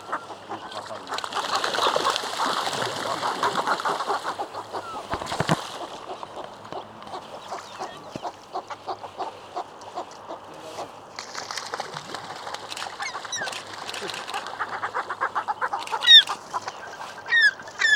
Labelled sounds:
Northern Fulmar (Fulmarus glacialis)